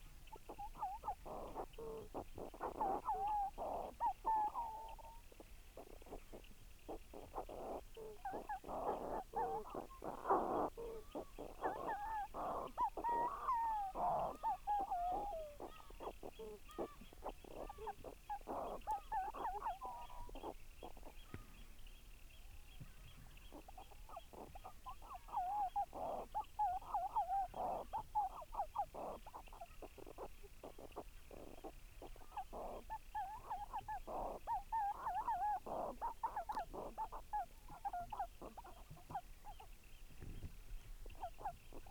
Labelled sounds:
Manx Shearwater (Puffinus puffinus)